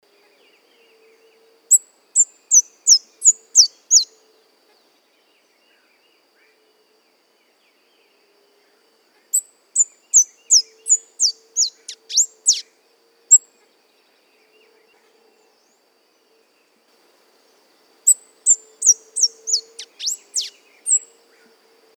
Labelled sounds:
Orange-headed Tanager (Thlypopsis sordida)
- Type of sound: song
- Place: Fazenda Colorado, Londrina - PR, Brazil
- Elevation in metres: 500
- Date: 2014-10-16 07:53